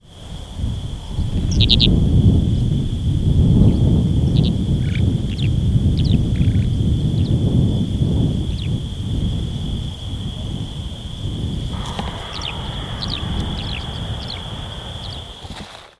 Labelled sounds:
Eurasian Skylark (Alauda arvensis)
- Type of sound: call, flight call
- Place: Vale Santo, Sagres, Vila do Bispo, Faro, Portugal
- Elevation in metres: 80
- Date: 2016-10-22 18:30